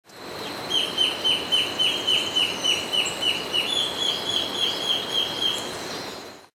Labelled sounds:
Zeledon's Antbird (Percnostola zeledoni)
- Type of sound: song
- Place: Maquipucuna Reserve, Ecuador
- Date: 2010-11-16